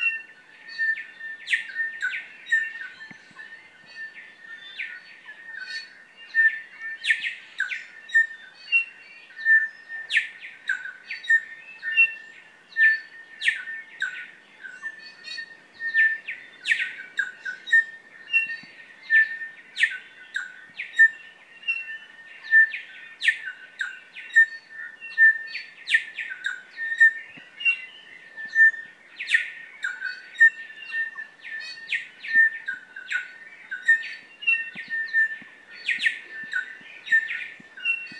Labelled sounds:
New Zealand Bellbird (Anthornis melanura)
- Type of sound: song